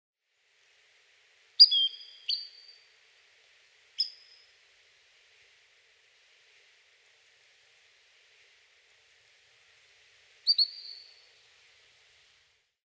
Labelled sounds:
Solitary Sandpiper (Tringa solitaria)
- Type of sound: flight call
- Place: Bigelow Preserve, Somerset County, Maine, United States
- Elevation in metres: 380
- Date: 2012-05-25 12:03